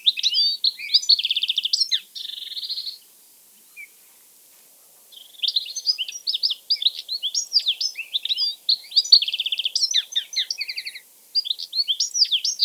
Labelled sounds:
European Goldfinch (Carduelis carduelis)
- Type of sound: song